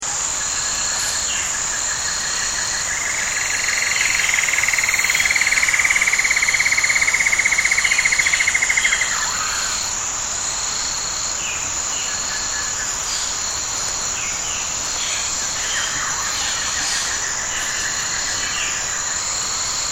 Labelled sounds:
Cinnamon-throated Woodcreeper (Dendrexetastes rufigula)
- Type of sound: song
- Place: Sachavacayoc Lodge, Tambopata, Peru
- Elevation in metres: 270
- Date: 2003-10-03 17:30